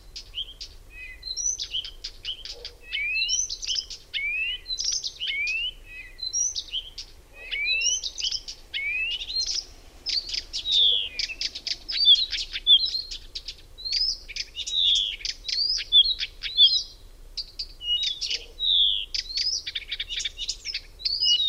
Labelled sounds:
Blyth's Reed Warbler (Acrocephalus dumetorum)